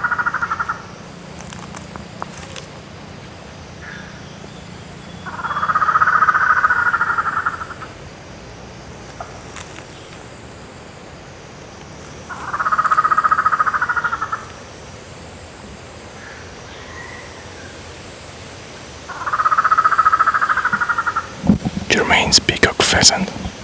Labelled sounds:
Germain's Peacock-Pheasant (Polyplectron germaini)